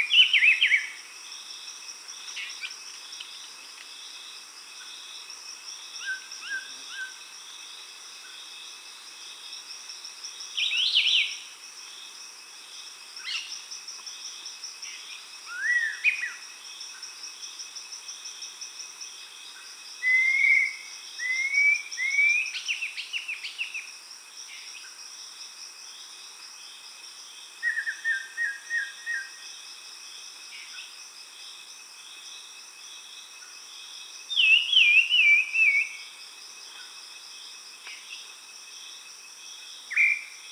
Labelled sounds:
Lawrence's Thrush (Turdus lawrencii)
- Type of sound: song